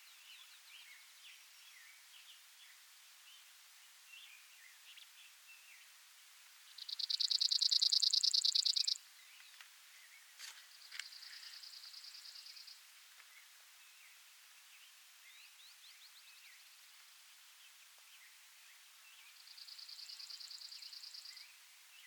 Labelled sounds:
Brewer's Sparrow (Spizella breweri)
- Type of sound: song